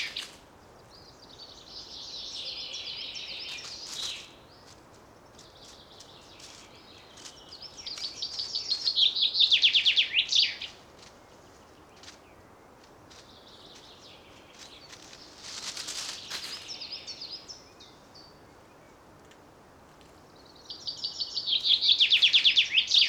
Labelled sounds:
Common Chaffinch (Fringilla coelebs)
- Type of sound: song